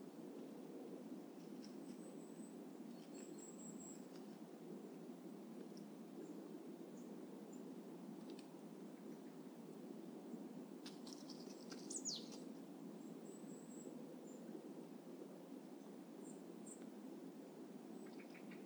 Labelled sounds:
Marsh Tit (Poecile palustris)
- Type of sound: call